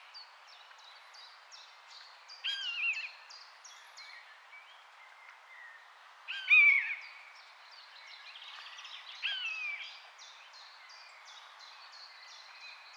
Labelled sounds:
Common Buzzard (Buteo buteo)
- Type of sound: song
- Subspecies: buteo
- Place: Nijkerk, Nijkerk, Gelderland, Netherlands
- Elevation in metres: 10
- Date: 2016-04-06 09:33
- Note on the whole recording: 3 individuals calling just above my head